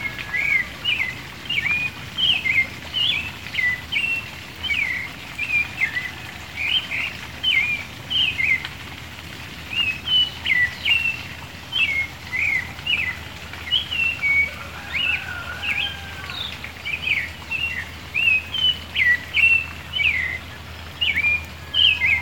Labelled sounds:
Black-billed Thrush (Turdus ignobilis)
- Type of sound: dawn song